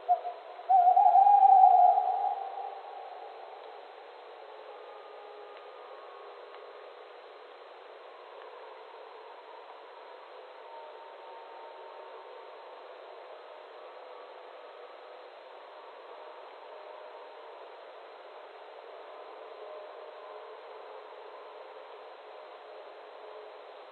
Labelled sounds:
Tawny Owl (Strix aluco)
- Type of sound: song